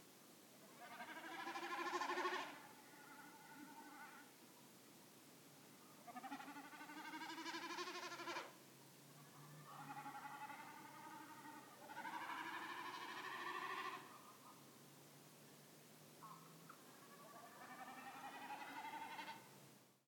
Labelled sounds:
Common Snipe (Gallinago gallinago)
- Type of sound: flight call, song
- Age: adult
- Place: Gmina Urszulin (near Wólka Wytycka), Włodawa County, Lublin Voivodeship, Poland
- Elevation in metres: 170
- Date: 2024-03-19 18:15